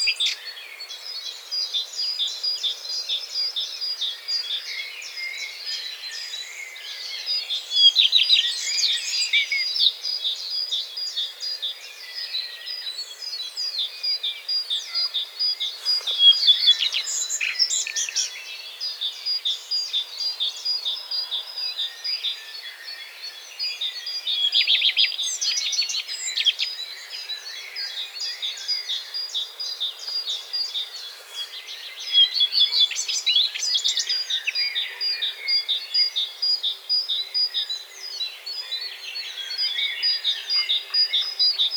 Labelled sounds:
Common Redstart (Phoenicurus phoenicurus)
- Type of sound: song